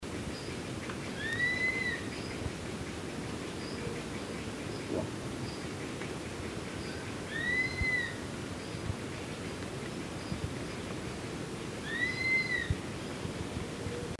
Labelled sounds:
Dusky-capped Flycatcher (Myiarchus tuberculifer)
- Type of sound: call
- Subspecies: atriceps
- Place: Loja: between Utuana and Sozoranga, Ecuador
- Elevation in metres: 1750
- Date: 1991-02-06 14:30